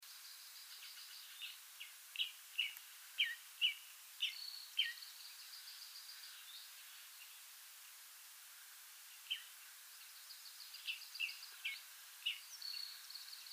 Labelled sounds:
Western Bluebird (Sialia mexicana)
- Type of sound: dawn song
- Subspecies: bairdi
- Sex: male
- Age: adult
- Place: Crest Trail, Chiricahua Mountains, United States
- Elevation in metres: 2700
- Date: 2021-06-17 04:54
- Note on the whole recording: not seen; "song" at dawn from canopy of conifers on a steep hillside; interval altered at 1:10; better after 0:54